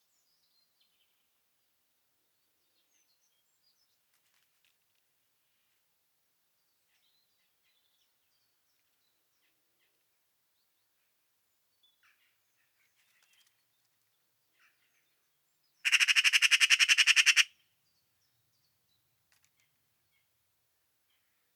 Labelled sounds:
Eurasian Magpie (Pica pica)
- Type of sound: call
- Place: Bernissart, Hainaut, Wallonie, Belgium
- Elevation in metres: 20
- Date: 2019-03-27 08:30